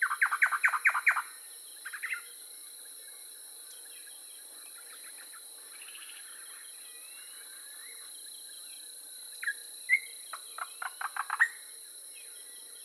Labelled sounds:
Western Nicator (Nicator chloris)
- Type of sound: song